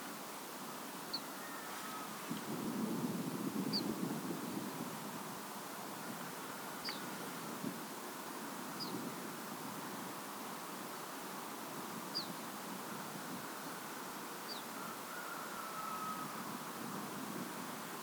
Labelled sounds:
Ortolan Bunting (Emberiza hortulana)
- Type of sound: flight call
- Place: Zwevegem, West-Vlaanderen, Vlaanderen, Belgium
- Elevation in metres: 60
- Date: 2017-09-02 07:14